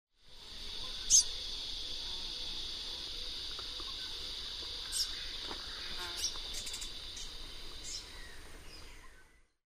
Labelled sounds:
Olive-bellied Sunbird (Cinnyris chloropygius)
- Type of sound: call
- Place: Atewa Range, Sagyimase, Ghana
- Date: 2022-03-11 10:30
- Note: Call of a male